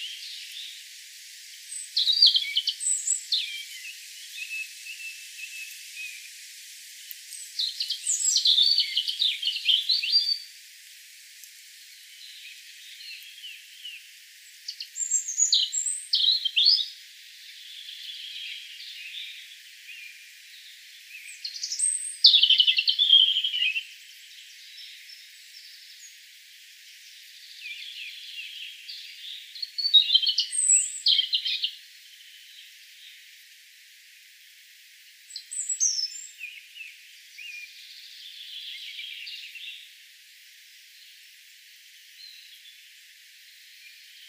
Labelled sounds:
European Robin (Erithacus rubecula)
- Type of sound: song